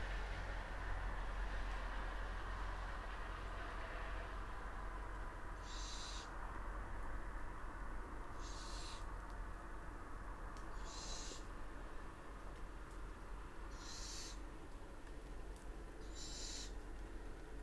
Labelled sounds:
Little Owl (Athene noctua)
- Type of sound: call
- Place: Ryedale District (near Helperthorpe), North Yorkshire, England, United Kingdom
- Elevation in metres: 70
- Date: 2017-07-04 22:13